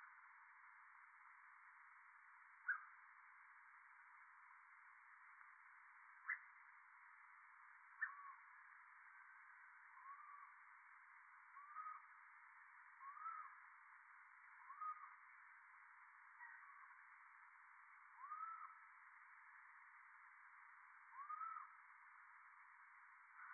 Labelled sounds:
Mexican Whip-poor-will (Antrostomus arizonae)
- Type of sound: call, subsong
- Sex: male
- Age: adult
- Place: Morelia, Michoacán, Mexico
- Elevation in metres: 2300
- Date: 2019-11-18 06:24